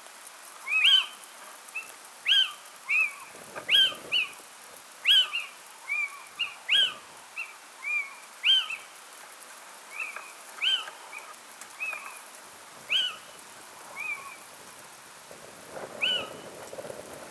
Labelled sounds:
Little Owl (Athene noctua)